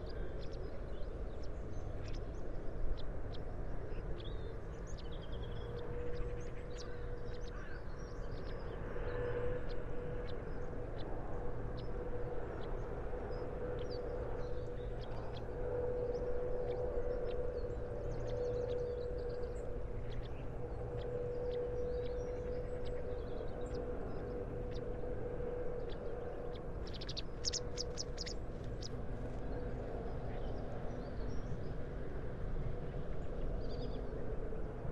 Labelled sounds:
White Wagtail (Motacilla alba)
- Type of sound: Appeasement display